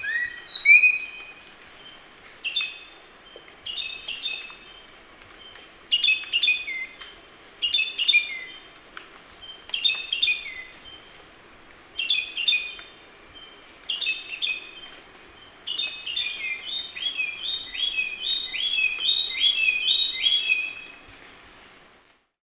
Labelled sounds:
Stripe-throated Wren (Cantorchilus leucopogon)